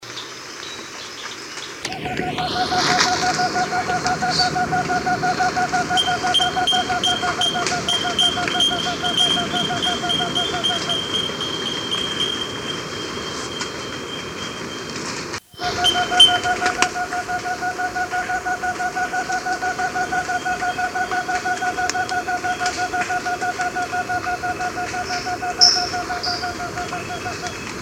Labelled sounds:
Rufescent Screech Owl (Megascops ingens)
- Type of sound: song
- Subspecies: colombianus
- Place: Pichincha: Maquipucuna, Ecuador
- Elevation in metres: 1775
- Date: 1993-03-31 5:20